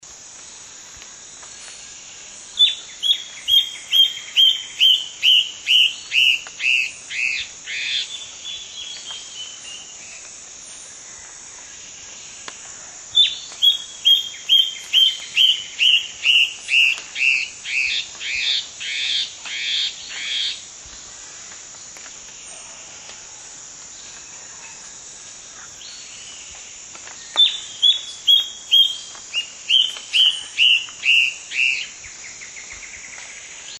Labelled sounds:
Yellow-browed Antbird (Hypocnemis hypoxantha)
- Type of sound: song
- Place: Shiripuno Amazon Lodge, Huaorani reserve, border of Orellana and Pastaza, Ecuador
- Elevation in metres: 300
- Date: 2009-02-22 08:26